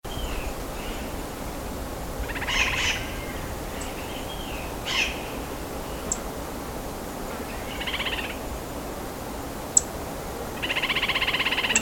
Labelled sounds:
Suiriri Flycatcher (Suiriri suiriri)
- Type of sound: song
- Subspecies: suiriri
- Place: Salta: Sendero supervivientes del Monte Chaqueño, RN Pizarro, Argentina
- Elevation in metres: 380
- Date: 2019-10-19 17:15